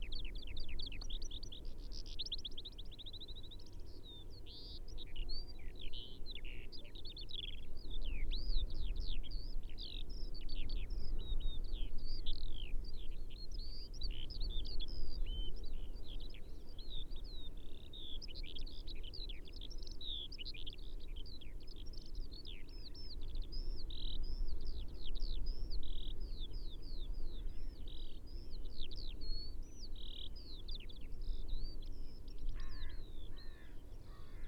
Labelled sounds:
Eurasian Skylark (Alauda arvensis)
- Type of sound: song